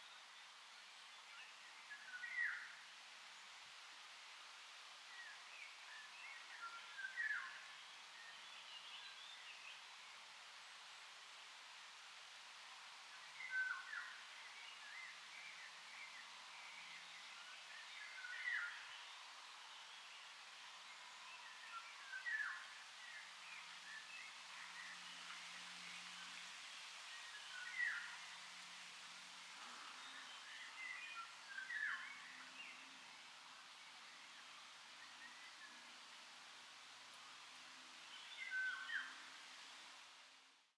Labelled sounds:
Eurasian Golden Oriole (Oriolus oriolus)
- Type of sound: song